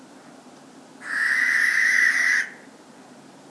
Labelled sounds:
Western Barn Owl (Tyto alba)
- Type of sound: call, flight call, nocturnal flight call
- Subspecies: alba
- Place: Knott End-on-Sea, Fylde, Lancashire, England, United Kingdom
- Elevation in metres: 0
- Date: 2019-09-19 23:39